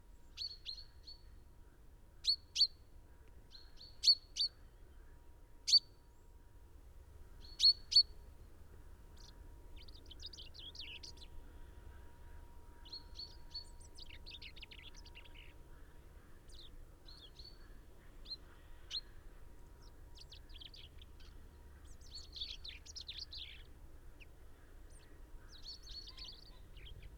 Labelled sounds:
Common Chaffinch (Fringilla coelebs)
- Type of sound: call, song
- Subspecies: coelebs
- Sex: male
- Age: adult
- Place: Ryedale Disrict, (near Helperthorpe), North Yorkshire, England, United Kingdom
- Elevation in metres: 80
- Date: 2020-01-20 08:14
- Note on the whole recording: Chaffinch call ... song ... parabolic ... not filtered ... background noise